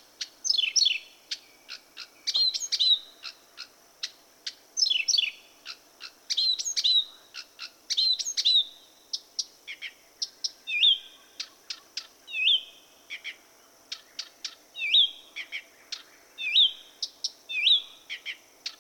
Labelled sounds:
Blyth's Reed Warbler (Acrocephalus dumetorum)